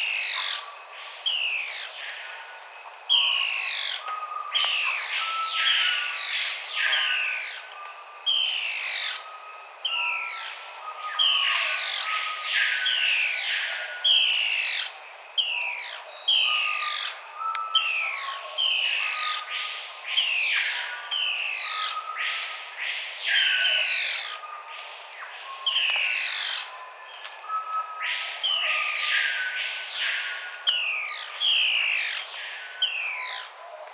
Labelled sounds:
Black-spotted Bare-eye (Phlegopsis nigromaculata)
- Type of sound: call